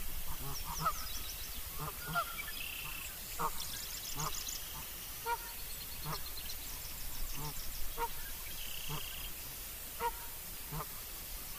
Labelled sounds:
American Bittern (Botaurus lentiginosus)
- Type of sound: song